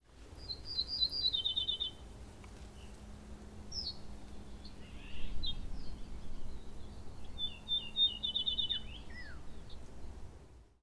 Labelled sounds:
Ortolan Bunting (Emberiza hortulana)
- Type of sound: call, song
- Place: Hornkaten, Ludwigslust-Parchim, Mecklenburg-Vorpommern, Germany
- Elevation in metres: 20
- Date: 2023-07-09 08:30
- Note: song and different calls; filters used: fade-in, fade-out